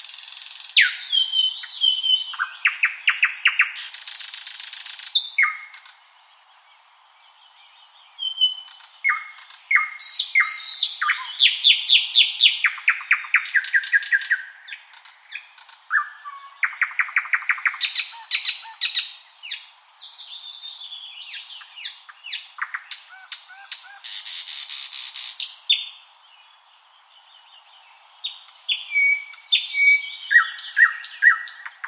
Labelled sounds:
Thrush Nightingale (Luscinia luscinia)
- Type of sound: song